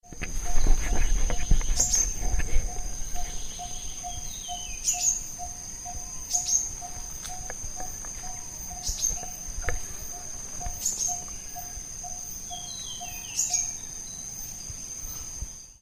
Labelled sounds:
Handsome Sunbird (Aethopyga bella)
- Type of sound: call
- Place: Cebu City, Cebu, Central Visayas, Philippines
- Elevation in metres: 650
- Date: 2014-07-19 08:00